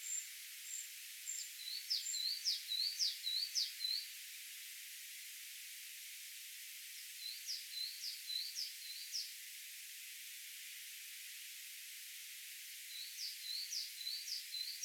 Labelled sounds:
Coal Tit (Periparus ater)
- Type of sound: song